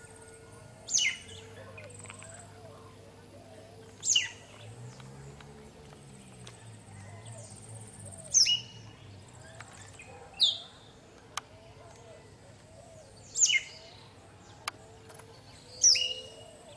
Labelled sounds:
Pearly-eyed Thrasher (Margarops fuscatus)
- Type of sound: song